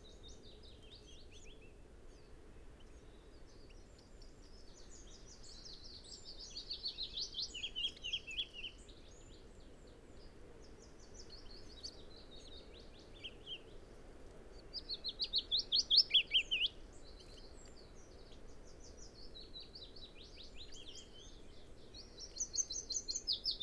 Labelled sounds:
Willow Warbler (Phylloscopus trochilus)